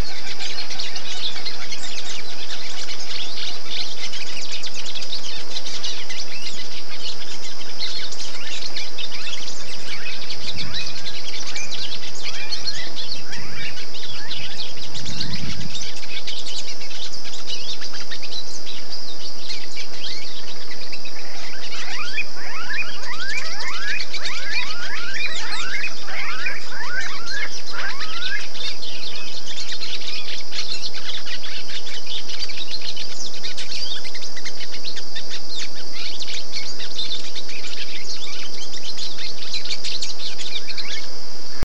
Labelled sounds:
Hooded Siskin (Spinus magellanicus)